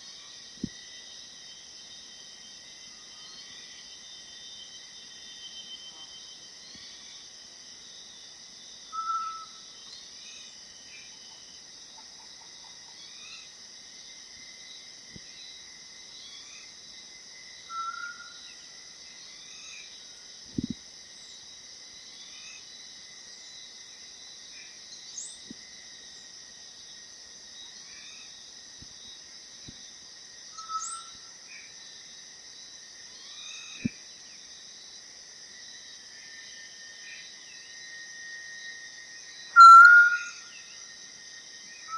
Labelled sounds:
Thicket Tinamou (Crypturellus cinnamomeus)
- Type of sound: song